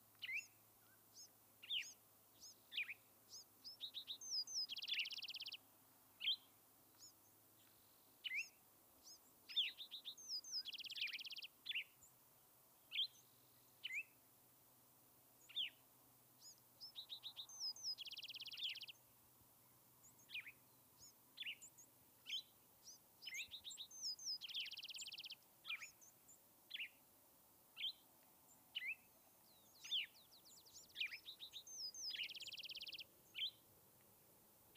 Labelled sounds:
Grey Vireo (Vireo vicinior)
- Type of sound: song